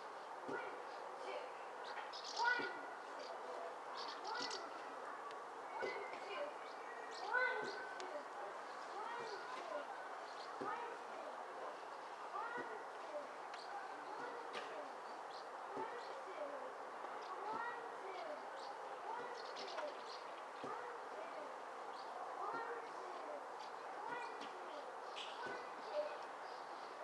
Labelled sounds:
Common House Martin (Delichon urbicum)
- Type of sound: flight call